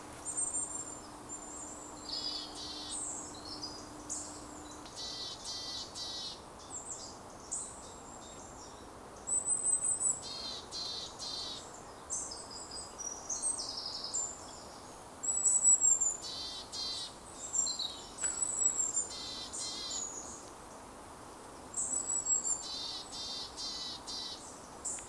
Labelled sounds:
Willow Tit (Poecile montanus)
- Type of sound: call
- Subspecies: rhenanus
- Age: adult
- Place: Diemen, Diemen, North Holland, Netherlands
- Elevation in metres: 10
- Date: 2023-10-01 09:52